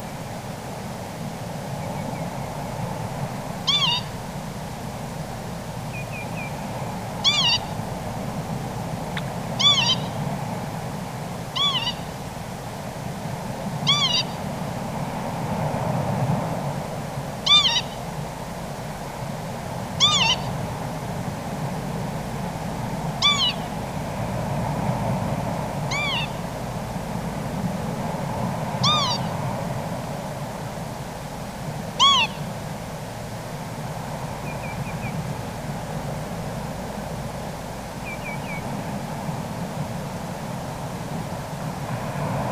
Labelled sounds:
Northern Lapwing (Vanellus vanellus)
- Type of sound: nocturnal flight call
- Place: Ireland (near Ballyvoge), Cork, County Cork, Ireland
- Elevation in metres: 50
- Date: 2021-08-28 02:00